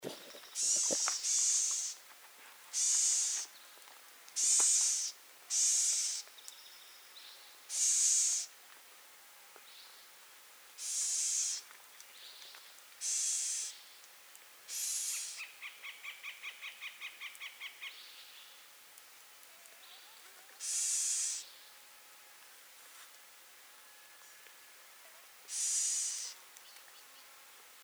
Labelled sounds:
Black-tailed Gnatcatcher (Polioptila melanura)
- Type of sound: call
- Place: Saguaro National Park (near Tucson), Pima County, Arizona, United States
- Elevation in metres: 850
- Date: 2014-08-25 06:30
- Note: Response to pishing from a pair (male already in non-breeding plumage) about 1-2m up in hilly terrain with dense Saguaro cactus and thornscrub